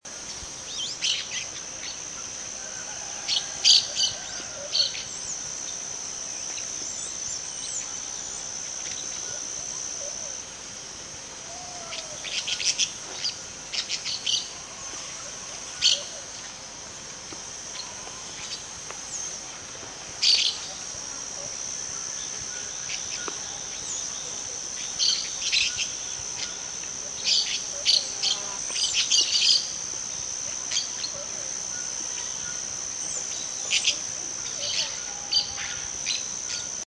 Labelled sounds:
Golden-winged Parakeet (Brotogeris chrysoptera)
- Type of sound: song
- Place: Mapane, Suriname
- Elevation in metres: 20
- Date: 1983-09-18